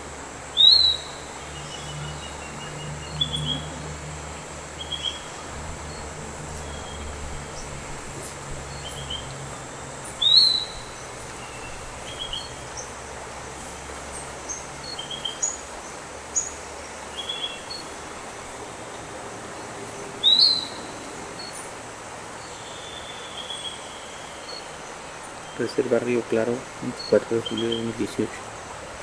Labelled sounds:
Piratic Flycatcher (Legatus leucophaius)
- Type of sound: song